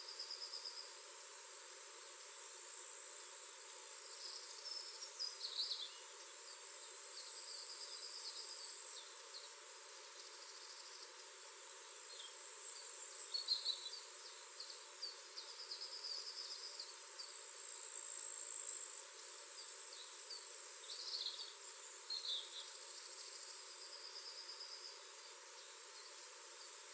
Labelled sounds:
European Robin (Erithacus rubecula)
- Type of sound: song